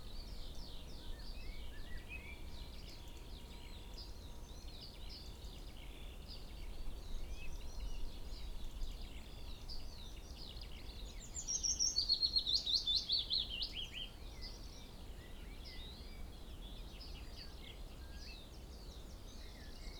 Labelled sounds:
Willow Warbler (Phylloscopus trochilus)
- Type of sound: song